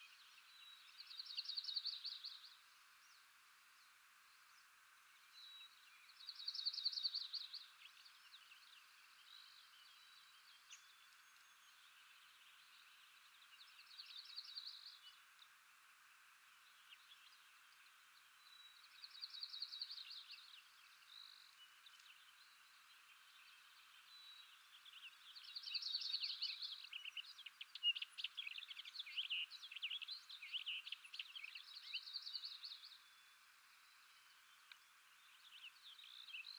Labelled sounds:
Cassin's Finch (Haemorhous cassinii)